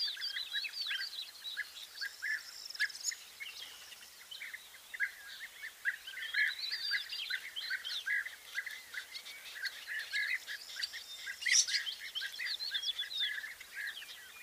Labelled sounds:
European Bee-eater (Merops apiaster)